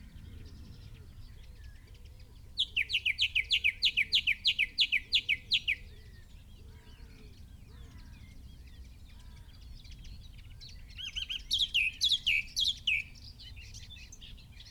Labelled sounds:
Song Thrush (Turdus philomelos)
- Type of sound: song